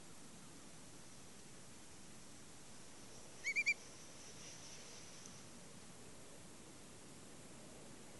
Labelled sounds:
Eurasian Whimbrel (Numenius phaeopus)
- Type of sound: nocturnal flight call
- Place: Coddstown, Wexford, County Wexford, Ireland
- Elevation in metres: 0
- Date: 2022-04-27 00:00